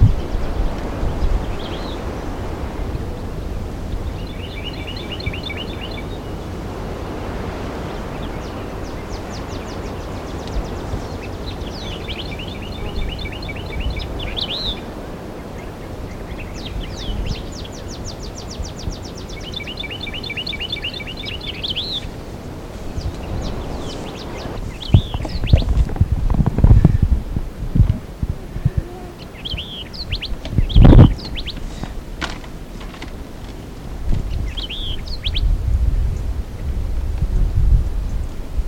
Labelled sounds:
White-eyed Vireo (Vireo griseus)
- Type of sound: song